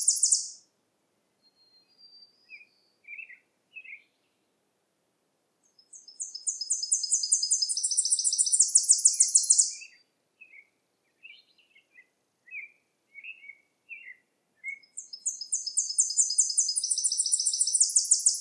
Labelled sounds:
Tennessee Warbler (Leiothlypis peregrina)
- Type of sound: song